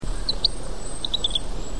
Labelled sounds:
Violet-throated Starfrontlet (Coeligena violifer)
- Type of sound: flight call
- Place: Chojña Khota, first lower camp; near Inquisivi, La Paz, Bolivia
- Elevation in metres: 3100
- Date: 1993-12-08 6:30